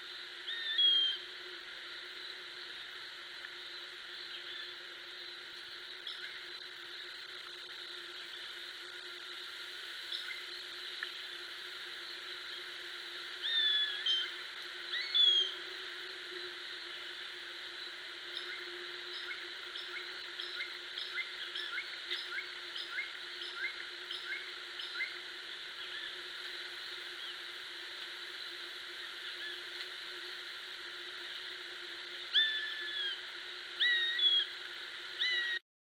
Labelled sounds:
Short-tailed Hawk (Buteo brachyurus)